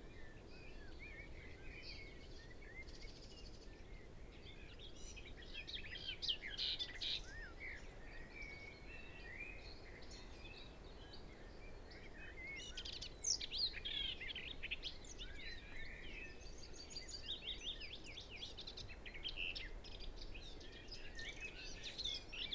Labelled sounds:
Garden Warbler (Sylvia borin)
- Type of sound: song